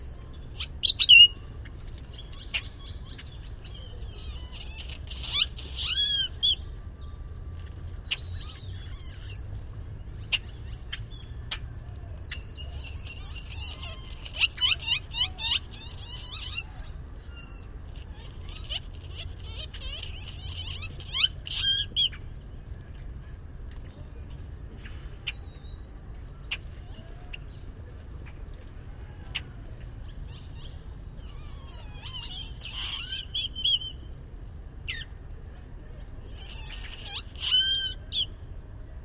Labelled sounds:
Great-tailed Grackle (Quiscalus mexicanus)
- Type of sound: song
- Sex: male
- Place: parque de la amistad, Tijuana, Baja California, Mexico
- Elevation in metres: 140
- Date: 2016-10-23 17:00